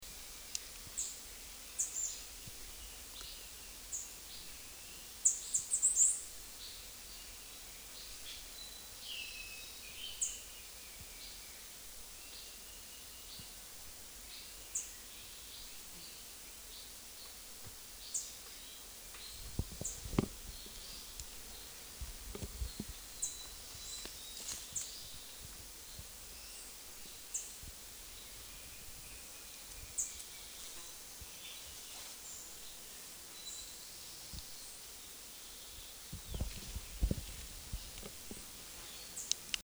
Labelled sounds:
Brown Tanager (Orchesticus abeillei)
- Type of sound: call
- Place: Itatiaia National Park, hotel Donati, Brazil
- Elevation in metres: 950
- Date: 2018-09-09 10:59